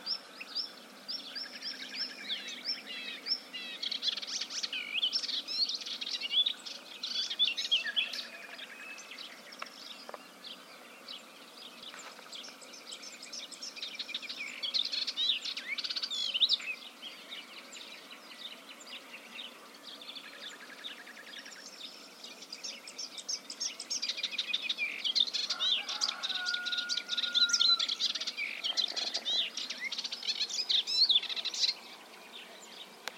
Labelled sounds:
Melodious Warbler (Hippolais polyglotta)
- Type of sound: song
- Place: Coustaussa, Aude, Languedoc-Roussillon Midi-Pyrénées, France
- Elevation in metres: 320
- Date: 2016-06-07 07:00